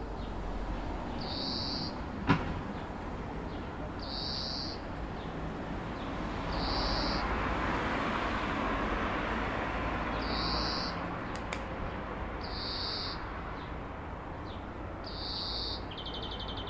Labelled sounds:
European Greenfinch (Chloris chloris)
- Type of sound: song